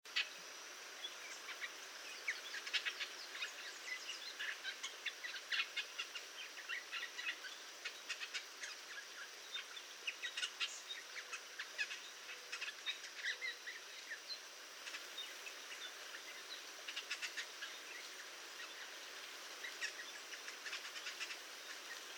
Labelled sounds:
Bullock's Oriole (Icterus bullockii)
- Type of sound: call, subsong
- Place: San Simon Cienega, Cochise County, Arizona, United States
- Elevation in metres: 1100
- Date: 2014-08-25 08:27